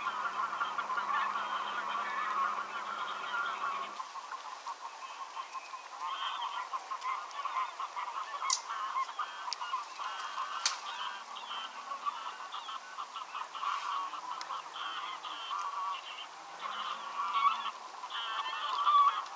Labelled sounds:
Tundra Bean Goose (Anser serrirostris)